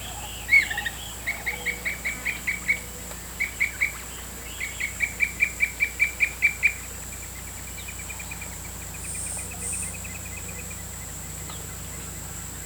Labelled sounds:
Northern White-fringed Antwren (Formicivora intermedia)
- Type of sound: song
- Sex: female
- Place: Finca La Bretaña, Vereda Guaracuara, San Luis de Palenque, Casanare, Colombia
- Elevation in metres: 190
- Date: 2012-07-06 11:23
- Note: Bosque galeria, sotobosque.Reference:OHMJPLAB810